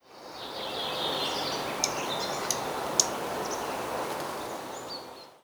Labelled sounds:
Red-breasted Flycatcher (Ficedula parva)
- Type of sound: call
- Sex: female
- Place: Tallinn, Tallinn City, Harju County, Estonia
- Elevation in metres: 10
- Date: 2022-05-17 11:00
- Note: Tak's. HPF